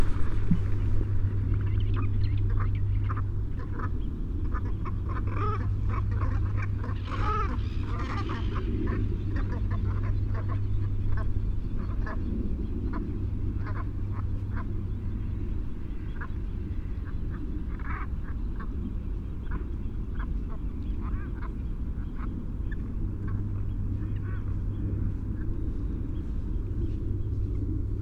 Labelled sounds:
Brant Goose (Branta bernicla)
- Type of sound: call, flight call
- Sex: female, male
- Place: Fareham District, Hampshire, England, United Kingdom
- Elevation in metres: 0
- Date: 2014-03-28 17:26
- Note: Brant geese calls ... not filtered ... parabolic ... much background noise